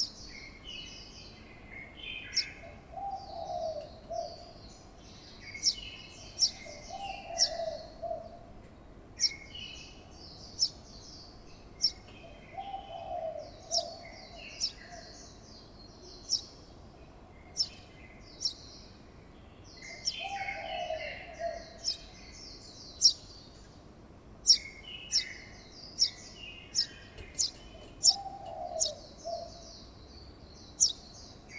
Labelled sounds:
Eurasian Tree Sparrow (Passer montanus)
- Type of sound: call